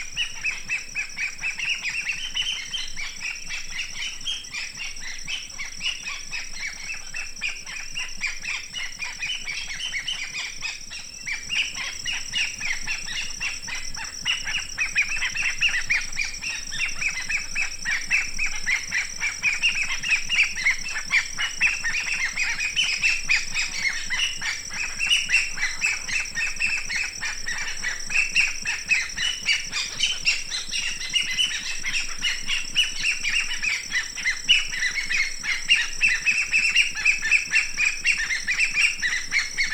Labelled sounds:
Woodford's Rail (Hypotaenidia woodfordi)
- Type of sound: song